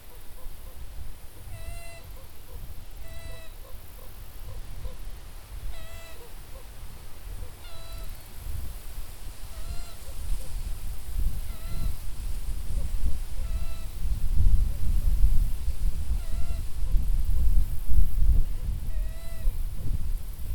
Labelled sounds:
Common Gallinule (Gallinula galeata)